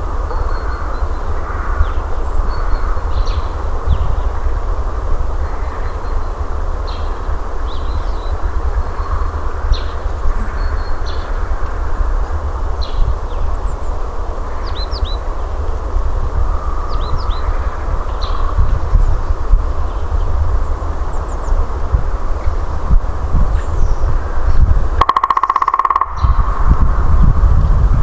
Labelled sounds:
White-backed Woodpecker (Dendrocopos leucotos)
- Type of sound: drumming